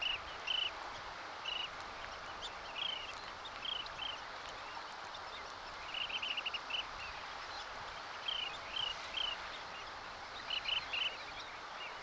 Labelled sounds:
Lesser Sand Plover (Charadrius mongolus)
- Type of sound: call